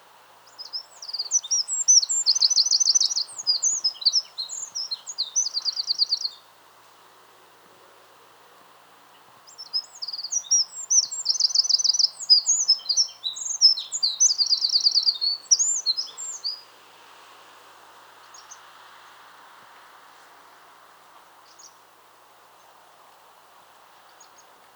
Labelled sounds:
Eurasian Wren (Troglodytes troglodytes)
- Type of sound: song
- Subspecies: islandicus
- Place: Northeastern Region, Iceland
- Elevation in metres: 280
- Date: 2018-07-31 06:00